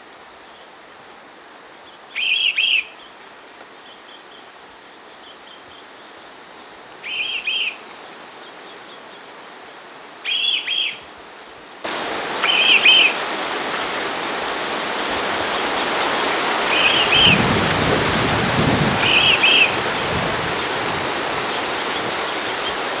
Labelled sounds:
Bar-bellied Cuckooshrike (Coracina striata)
- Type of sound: call